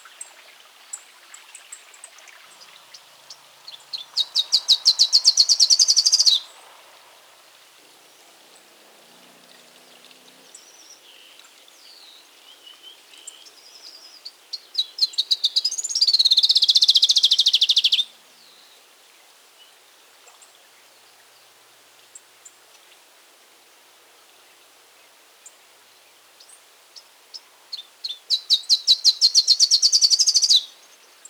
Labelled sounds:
Black-crested Warbler (Myiothlypis nigrocristata)